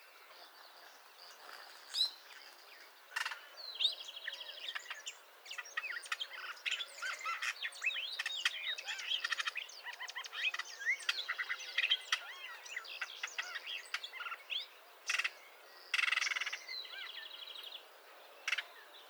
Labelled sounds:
Hooded Oriole (Icterus cucullatus)